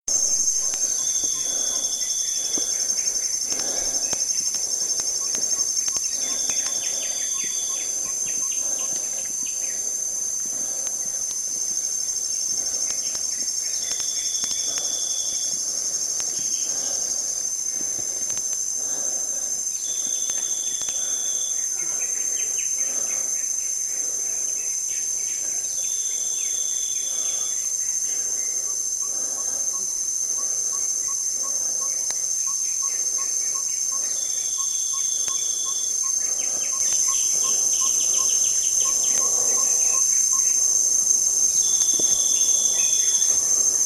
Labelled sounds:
Chestnut-throated Apalis (Apalis porphyrolaema)
- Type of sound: call
- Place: Mubwindi Swamp Trail, Rubanda, Kisoro, Western Region, Uganda
- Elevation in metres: 2000
- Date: 2018-05-24 08:30